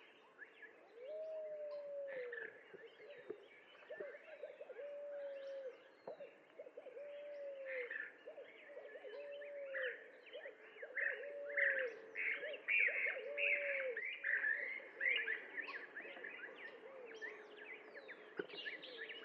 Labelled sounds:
Red-billed Pigeon (Patagioenas flavirostris)
- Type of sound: song